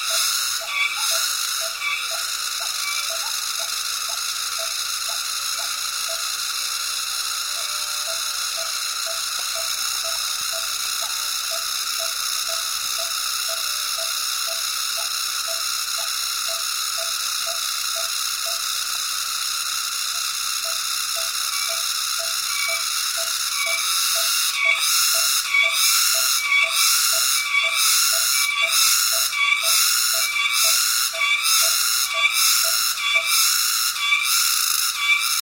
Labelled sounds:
Coppersmith Barbet (Psilopogon haemacephalus)
- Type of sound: song